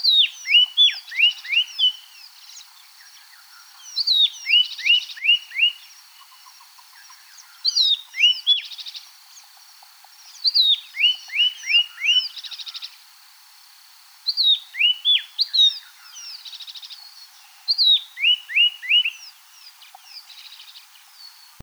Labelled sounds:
Brown-backed Scrub Robin (Cercotrichas hartlaubi)
- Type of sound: song